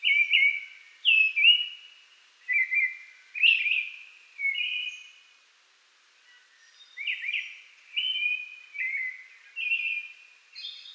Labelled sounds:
White-throated Thrush (Turdus assimilis)
- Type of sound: song